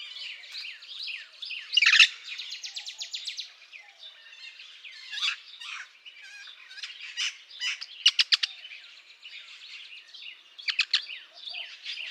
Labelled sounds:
White-fronted Amazon (Amazona albifrons)
- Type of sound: call